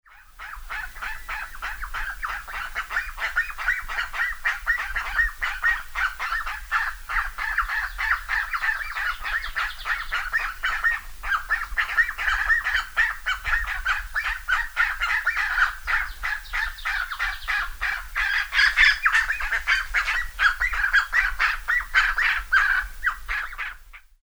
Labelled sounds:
Andean Guan (Penelope montagnii)
- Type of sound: chortles-clucks
- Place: Bogota, Quebrada la Vieja, Colombia
- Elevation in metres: 2900
- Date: 2002-12-12 06:00
- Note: This is a group of several birds